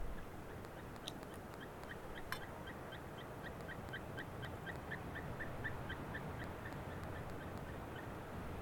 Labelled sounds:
White-tailed Eagle (Haliaeetus albicilla)
- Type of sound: call
- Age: adult
- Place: Isle of Rum, Scotland, United Kingdom
- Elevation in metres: 100
- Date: 2021-03-17 10:30